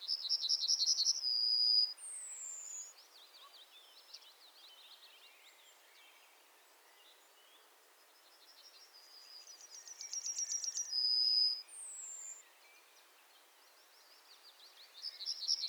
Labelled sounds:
Yellowhammer (Emberiza citrinella)